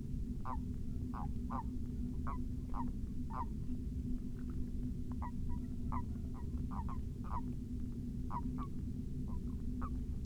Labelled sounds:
Common Toad (Bufo bufo)
- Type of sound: advertisement call